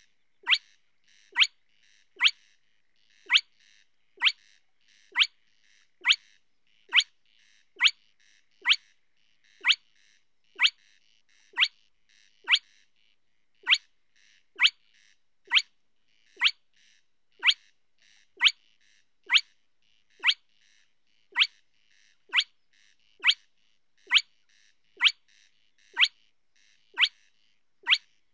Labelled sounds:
Spotted Crake (Porzana porzana)
- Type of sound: song